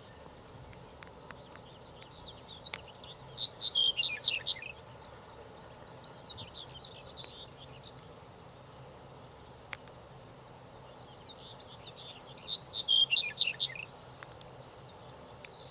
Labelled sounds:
Black-headed Bunting (Emberiza melanocephala)
- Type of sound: song